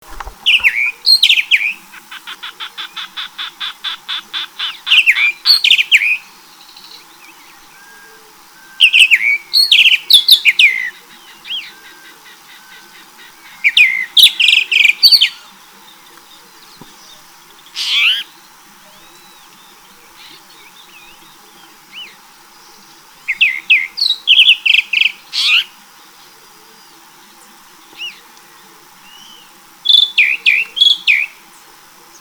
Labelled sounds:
Tropical Mockingbird (Mimus gilvus)
- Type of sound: song
- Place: Caravelas, Bahia, Brazil
- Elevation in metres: 30
- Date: 2017-04-23 07:00
- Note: FCF2074 - Fonoteca Casa da Floresta